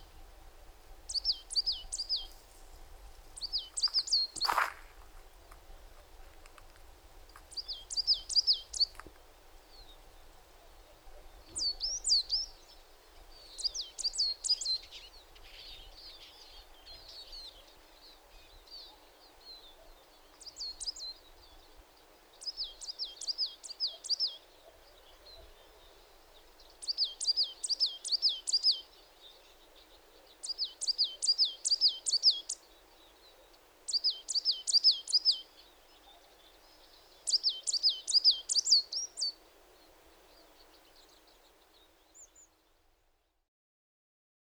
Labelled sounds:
Coal Tit (Periparus ater)
- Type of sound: song